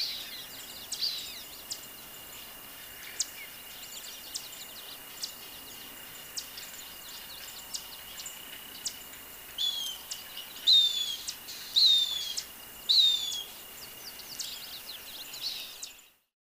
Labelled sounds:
Cooper's Hawk (Accipiter cooperii)
- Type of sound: call